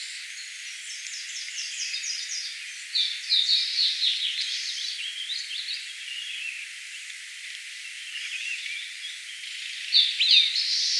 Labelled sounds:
Streak-headed Antbird (Drymophila striaticeps)
- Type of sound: song
- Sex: female, male
- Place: AICA La Patasola, Vereda Boquía, Salento, Quindio, Colombia
- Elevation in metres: 2300
- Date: 2011-03-31 09:00
- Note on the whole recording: Two birds singing in Chusquea, not seen